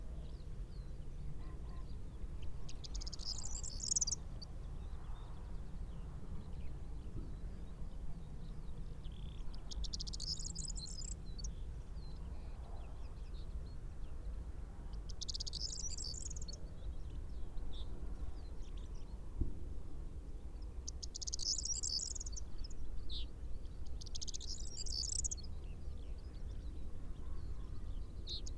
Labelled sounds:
Corn Bunting (Emberiza calandra)
- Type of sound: song
- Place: Ryedale District (near West Heslerton), North Yorkshire, England, United Kingdom
- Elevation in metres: 160
- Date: 2017-04-05 07:30